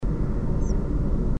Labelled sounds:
European Pied Flycatcher (Ficedula hypoleuca)
- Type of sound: nocturnal flight call
- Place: Bremerhaven, Bremen, Germany
- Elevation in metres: 10
- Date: 2023-05-14 00:30